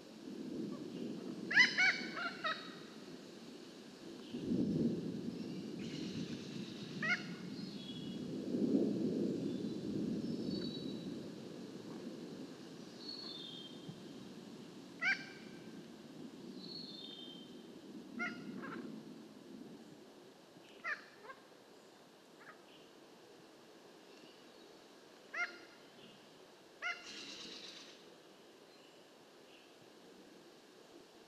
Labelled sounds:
Thick-billed Parrot (Rhynchopsitta pachyrhyncha)
- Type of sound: call